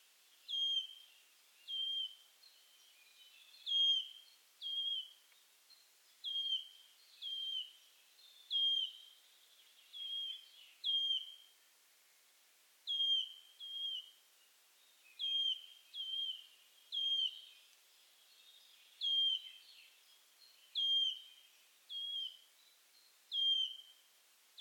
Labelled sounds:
Wood Warbler (Phylloscopus sibilatrix)
- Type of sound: alarm call
- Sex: female, male
- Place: Noteć Forest, Greater Poland Voivodeship, Poland
- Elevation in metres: 70
- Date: 2022-06-15 13:00
- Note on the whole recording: mixed forest, parents with food